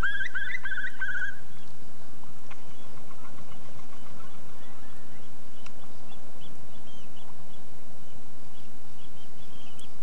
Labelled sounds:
Eurasian Oystercatcher (Haematopus ostralegus)
- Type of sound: nocturnal flight call